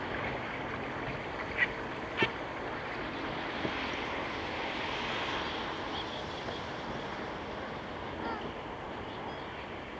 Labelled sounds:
Ruff (Calidris pugnax)
- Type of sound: flight call
- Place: Hyères, Var, Provence-Alpes-Côte d'Azur, France
- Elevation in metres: 0
- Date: 2017-08-23 19:00